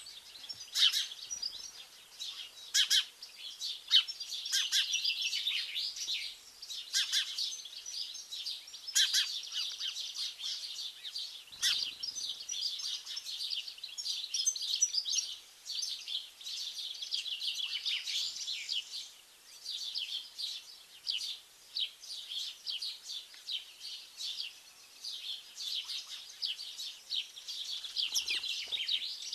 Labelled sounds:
House Sparrow (Passer domesticus)